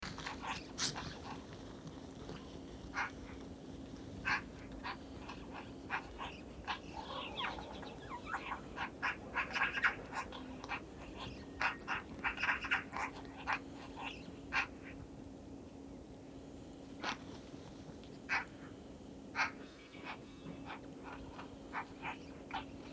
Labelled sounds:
Eurasian Magpie (Pica pica)
- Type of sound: call, song
- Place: Høsbjør, Ringsaker, County of Hedmark, Norway
- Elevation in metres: 150
- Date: 2019-01-12 13:02